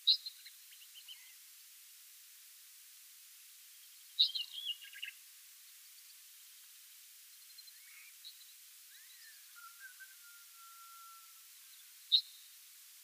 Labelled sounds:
Eastern Meadowlark (Sturnella magna)
- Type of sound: call